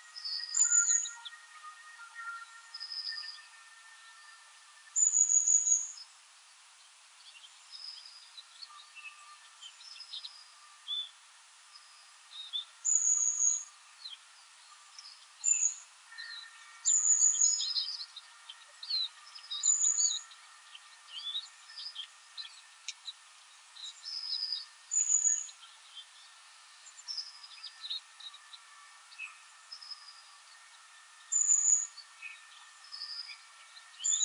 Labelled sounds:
Long-tailed Tit (Aegithalos caudatus)
- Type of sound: call